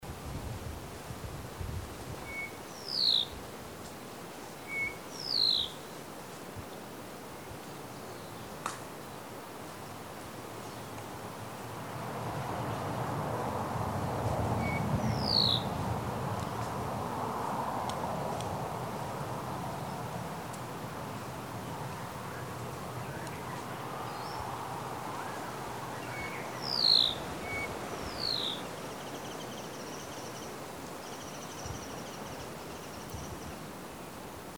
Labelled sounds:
Apapane (Himatione sanguinea)
- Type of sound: song
- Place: Koke'e area, Kaua'i, Hawaii, United States
- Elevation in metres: 1250
- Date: 2007-03-21 12:00
- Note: Natural song from canopy of open forest (different individual from previous cut from this site and date)